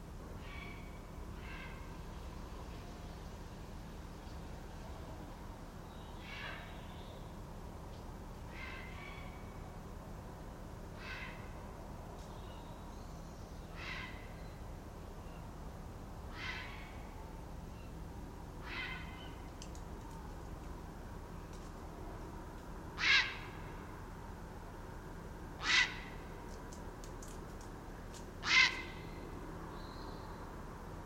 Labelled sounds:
Grey Heron (Ardea cinerea)
- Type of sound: flight call
- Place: Great Britain (near Malmesbury), Wiltshire, England, United Kingdom
- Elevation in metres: 80
- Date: 2021-02-26 05:07
- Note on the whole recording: Two birds calling in flight during nocturnal recording. Robin singing in the background with single call of redwing and two calls of tawny owl